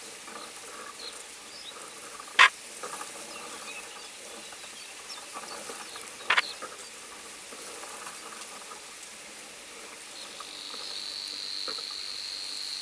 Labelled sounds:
Savi's Warbler (Locustella luscinioides)